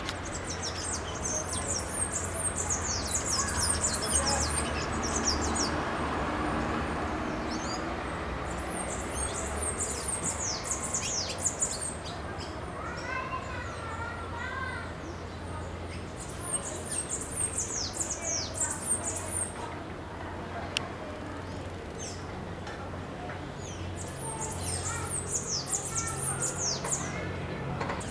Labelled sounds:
Bananaquit (Coereba flaveola)
- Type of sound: song
- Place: Cortijo de San José, Sabaneta, Antioquia, Colombia
- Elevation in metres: 1600
- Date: 2013-10-27 11:44